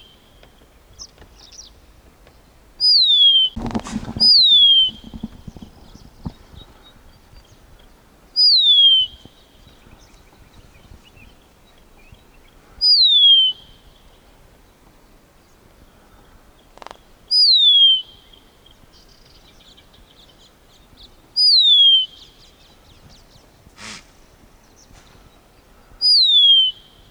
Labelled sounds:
Rufous-naped Lark (Mirafra africana)
- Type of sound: call